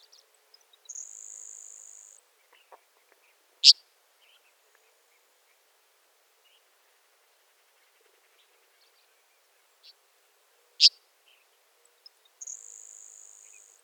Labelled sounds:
Eastern Meadowlark (Sturnella magna)
- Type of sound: call